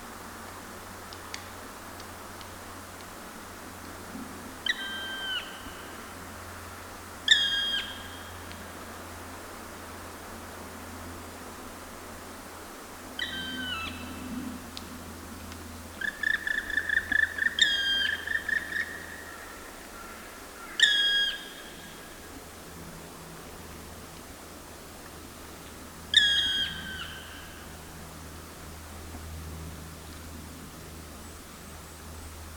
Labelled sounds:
Black Woodpecker (Dryocopus martius)